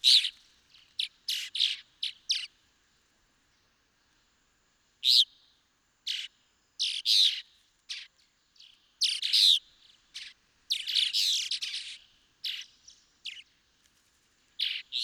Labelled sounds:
Grey-breasted Martin (Progne chalybea)